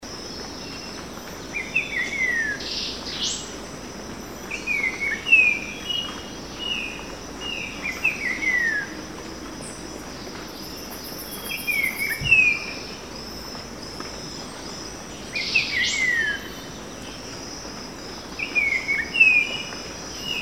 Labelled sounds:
Slate-colored Grosbeak (Saltator grossus)
- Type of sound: song
- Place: Pichincha: Río Guaycuyacu, Ecuador
- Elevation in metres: 550
- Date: 2022-02-28 06:22